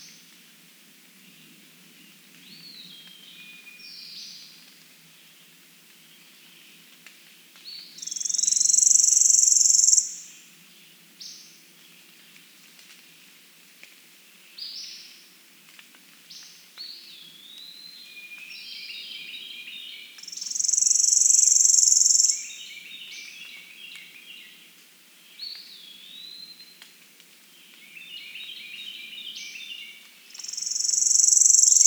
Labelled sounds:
Worm-eating Warbler (Helmitheros vermivorum)
- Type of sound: song